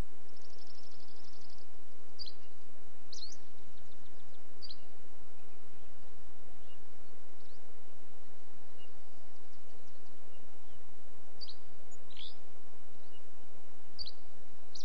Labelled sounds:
American Dusky Flycatcher (Empidonax oberholseri)
- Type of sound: song